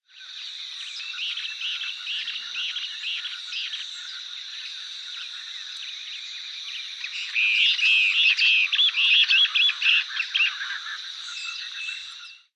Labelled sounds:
Yellow-bellied Elaenia (Elaenia flavogaster)
- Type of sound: song
- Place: Quebrada Upaquihua, San Martín, Peru
- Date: 2008-01-02 06:45
- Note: ID certainty 100%. (Archiv. tape 525 side A track 4 seq. A)